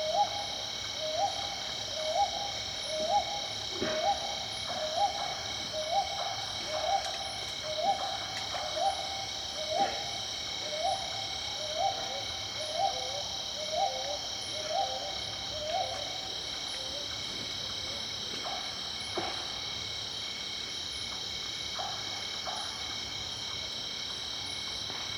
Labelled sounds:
Brown Hawk-Owl (Ninox scutulata)
- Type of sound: song